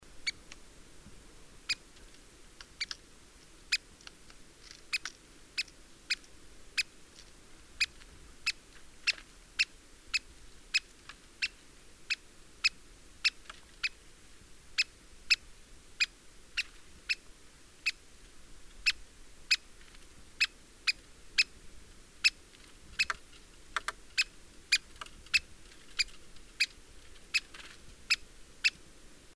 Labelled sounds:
Lesser Spotted Woodpecker (Dryobates minor)
- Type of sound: call
- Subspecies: minor
- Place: North of Białowieża, Poland
- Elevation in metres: 150
- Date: 2010-12-18 11:00
- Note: call male probably antagonistic to great woodpecker - 18stC